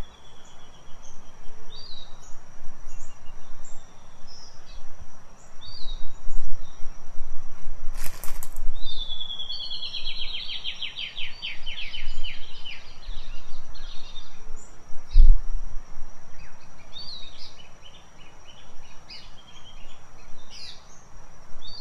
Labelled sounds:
White-bellied Antbird (Myrmeciza longipes)
- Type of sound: song